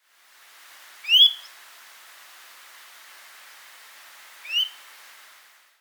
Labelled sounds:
Eurasian Nuthatch (Sitta europaea)
- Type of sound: alarm call, call
- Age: adult
- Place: Rikshospitalet, Oslo kommune, Oslo, Norway
- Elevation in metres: 130
- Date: 2021-04-27 06:30